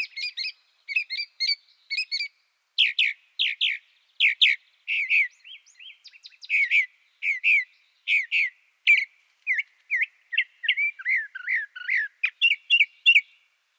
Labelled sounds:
Northern Mockingbird (Mimus polyglottos)
- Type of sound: song